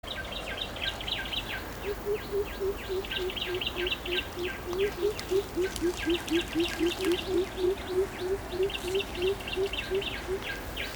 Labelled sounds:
Greater Coucal (Centropus sinensis)
- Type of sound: song
- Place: Krông Bông, Đắk Lắk, Vietnam
- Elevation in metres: 650
- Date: 2015-12-29 09:00